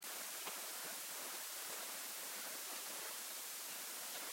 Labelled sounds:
Eurasian Bullfinch (Pyrrhula pyrrhula)
- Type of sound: flight call
- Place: Eemshaven, Groningen, Netherlands
- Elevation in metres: 0
- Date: 2010-10-13